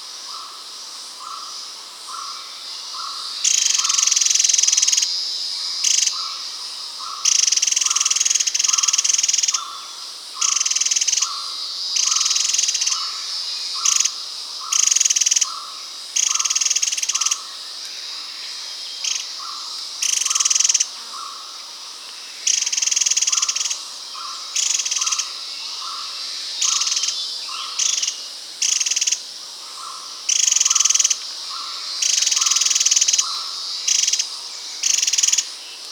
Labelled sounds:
Slaty-bellied Tesia (Tesia olivea)
- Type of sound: alarm call